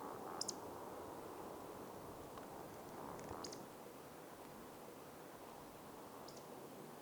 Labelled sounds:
Eurasian Woodcock (Scolopax rusticola)
- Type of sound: flight call, song
- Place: Bernissart, Hainaut, Région wallonne, Belgium
- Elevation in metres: 70
- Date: 2016-03-13 19:15
- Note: ME66